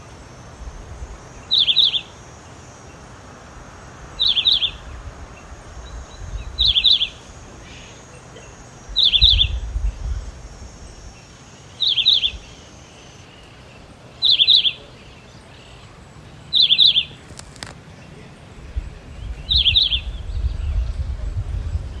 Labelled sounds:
Many-colored Chaco Finch (Saltatricula multicolor)
- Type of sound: song
- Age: adult
- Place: Mariscal Estigarribia, Mariscal José Félix Estigarribia, Boquerón department, Paraguay
- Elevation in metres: 170
- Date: 2023-03-16 14:30